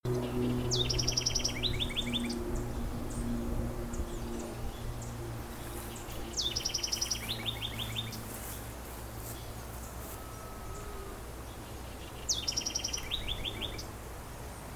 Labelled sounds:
House Wren (Troglodytes aedon)
- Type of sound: song
- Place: Hotel Bouganivillea, Costa Rica
- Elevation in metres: 1200
- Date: 2020-03-01 07:00